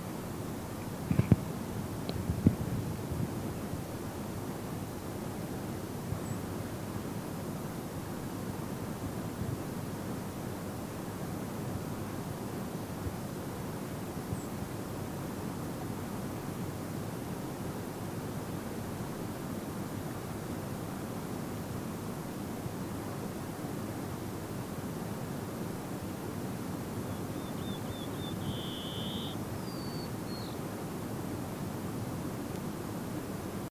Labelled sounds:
Plain-colored Seedeater (Catamenia inornata)
- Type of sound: song